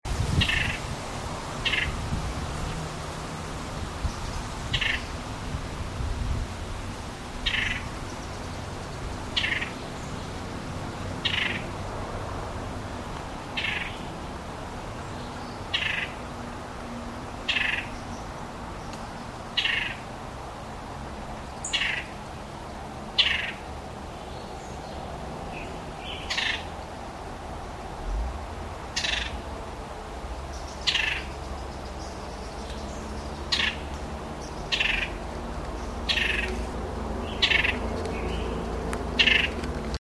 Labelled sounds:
Bar-winged Oriole (Icterus maculialatus)
- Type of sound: call
- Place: Carretera frente a Monumento Las Mataras, Departamento de Ocotepeque, Honduras
- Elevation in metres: 1500
- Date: 2019-07-18 07:30